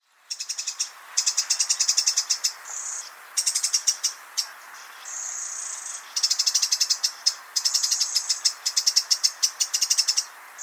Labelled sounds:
Eurasian Wren (Troglodytes troglodytes)
- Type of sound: alarm call
- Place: Estuário do Âncora, Caminha, Viana do Castelo, Portugal
- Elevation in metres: 0
- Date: 2022-08-01 21:05